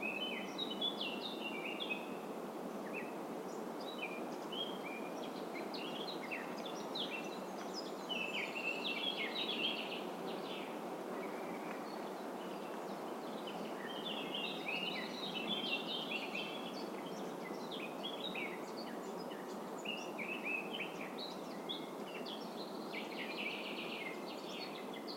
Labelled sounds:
Eurasian Blackcap (Sylvia atricapilla)
- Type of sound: song